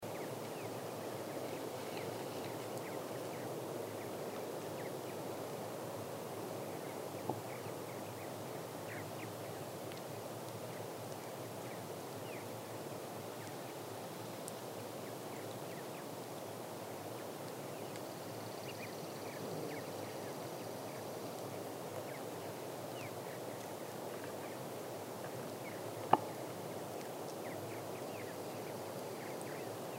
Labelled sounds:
Purple Martin (Progne subis)
- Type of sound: song
- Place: Stoner Mesa, San Juan NF, Dolores County, Colorado, United States
- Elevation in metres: 3100
- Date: 2016-06-25 04:45
- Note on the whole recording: Distant chorusing birds before first light. Spruce-fir woods near trailhead. Signal amplified 10 dB and noise below 100 Hz filtered out